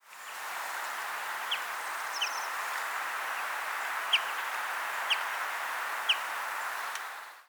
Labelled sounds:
Common Chaffinch (Fringilla coelebs)
- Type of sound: flight call
- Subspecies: coelebs
- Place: Ballan-Miré, Indre-et-Loire, Centre, France
- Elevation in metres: 90
- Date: 2014-12-26 14:00
- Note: Audacity High pass filter (1500 Hz, 12 dB)